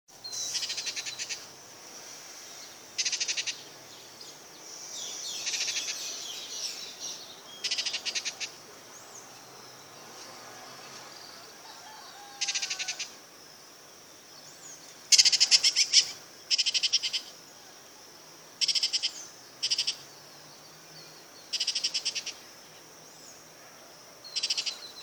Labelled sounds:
Baltimore Oriole (Icterus galbula)
- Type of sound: alarm call
- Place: Santa Rita de Copán, Honduras
- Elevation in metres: 650
- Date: 2014-10-20 06:30
- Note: The bird was on a small tree with 2 or 3 Social Flycatchers (M. similis). Towards the end of the recording, two Tropical Kingbirds (T. melancholicus) approached the tree and started harrassing the flycatchers, but apparently they weren´t bothered by the presence of the I. galbula